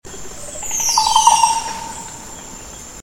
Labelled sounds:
Olive Oropendola (Psarocolius bifasciatus)
- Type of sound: call
- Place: Paragominas, PA, Brazil, Bacia 443
- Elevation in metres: 443
- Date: 2010-09-29 06:20